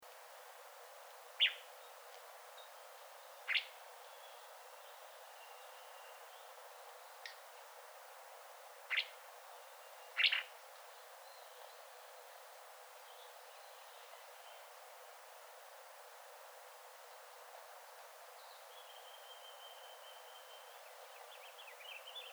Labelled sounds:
Olivaceous Elaenia (Elaenia mesoleuca)
- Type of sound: call, song
- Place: Agulhas Negras (Puesto de Avanzada), Planalto, PN Itatiaia, Rio de Janeiro, Brazil
- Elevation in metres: 1990
- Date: 2017-02-08 17:00